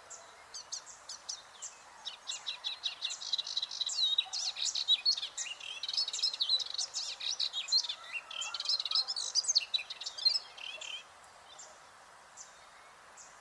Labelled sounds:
Melodious Warbler (Hippolais polyglotta)